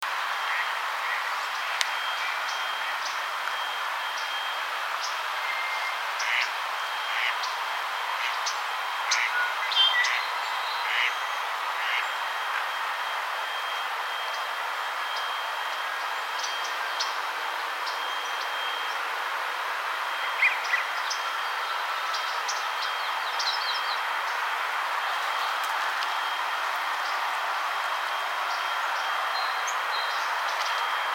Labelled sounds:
American Wigeon (Mareca americana)
- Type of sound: call
- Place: Whitaker Ponds Nature Park, Portland, Multnomah County, Oregon, United States
- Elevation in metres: 0
- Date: 2019-04-24 16:22